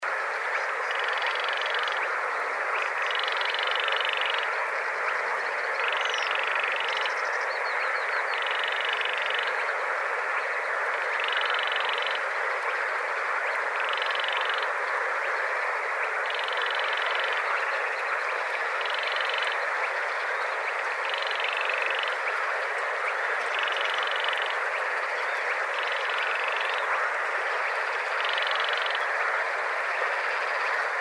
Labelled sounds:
Baillon's Crake (Zapornia pusilla)
- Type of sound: song
- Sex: male
- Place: Skoszewo, Powiat kamieński, Zachodniopomorskie, Poland
- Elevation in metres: 20
- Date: 2022-06-07 22:30
- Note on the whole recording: and choir of frogs in the background, indicative location